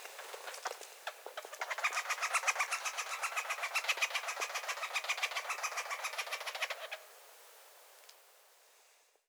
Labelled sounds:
Eurasian Three-toed Woodpecker (Picoides tridactylus)
- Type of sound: alarm call
- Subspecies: alpinus
- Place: Giswil, Obwalden, Obwalden, Switzerland
- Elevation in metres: 1500
- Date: 2022-11-08 16:00
- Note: one of the ind. of the couple in XC760388